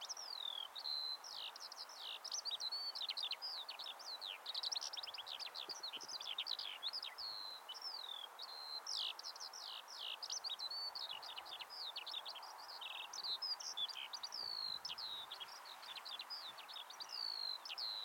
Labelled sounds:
Eurasian Skylark (Alauda arvensis)
- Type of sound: song